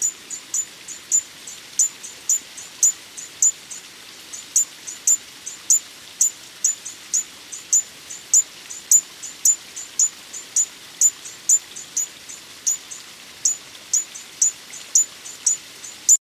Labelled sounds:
Green-crowned Plovercrest (Stephanoxis lalandi)
- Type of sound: song